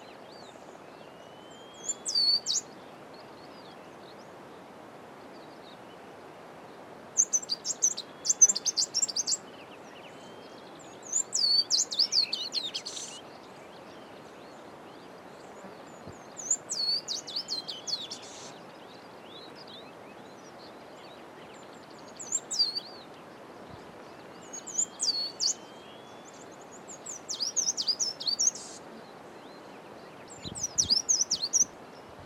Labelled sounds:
Fairy Flycatcher (Stenostira scita)
- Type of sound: song